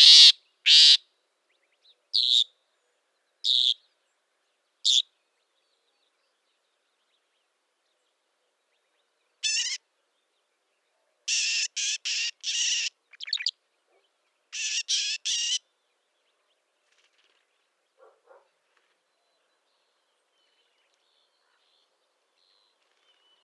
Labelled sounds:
Loggerhead Shrike (Lanius ludovicianus)